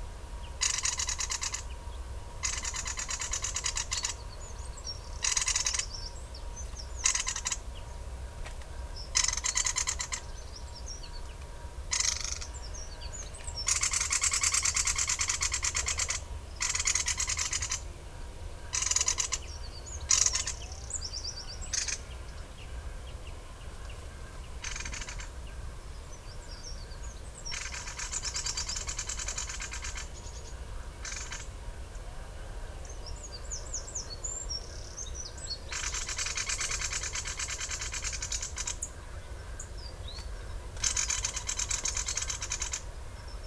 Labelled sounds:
Mistle Thrush (Turdus viscivorus)
- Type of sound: call